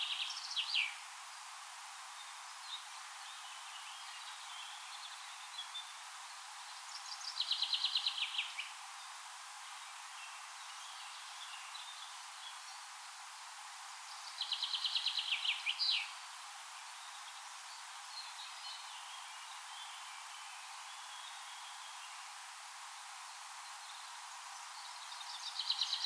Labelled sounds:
Common Chaffinch (Fringilla coelebs)
- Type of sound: song